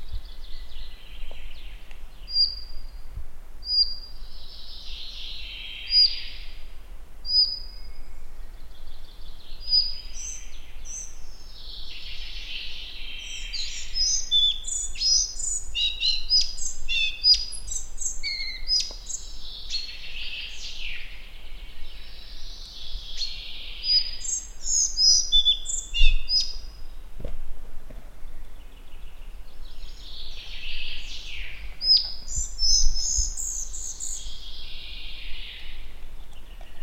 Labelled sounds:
Collared Flycatcher (Ficedula albicollis)